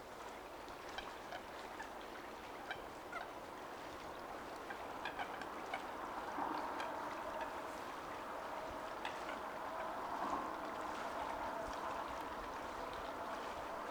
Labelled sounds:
American Coot (Fulica americana)
- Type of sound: call